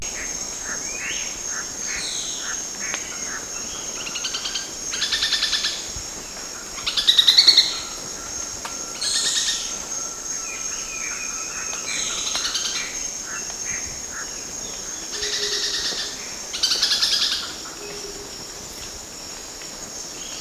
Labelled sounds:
White-chinned Woodcreeper (Dendrocincla merula)
- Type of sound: song
- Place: Maués, State of Amazonas Left Bank Parauari, Brazil
- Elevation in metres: 60
- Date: 2015-05-24 06:00
- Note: It was at a fantastic ant swarm that was full of Rhegmatorhina berlepschi and Phlegopsis nigromaculata